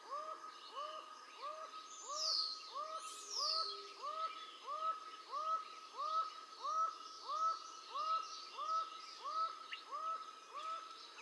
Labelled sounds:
Laughing Falcon (Herpetotheres cachinnans)
- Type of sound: song